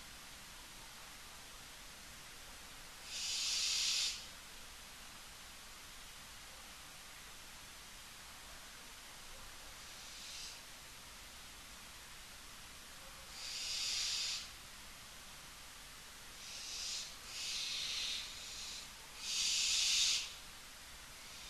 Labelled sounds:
Western Barn Owl (Tyto alba)
- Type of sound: begging call